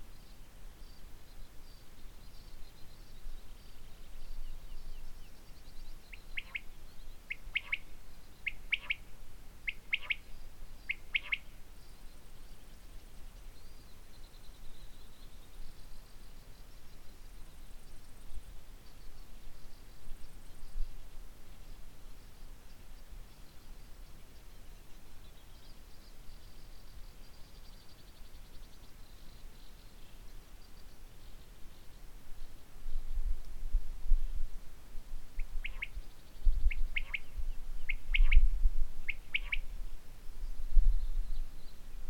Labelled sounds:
Common Quail (Coturnix coturnix)
- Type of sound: song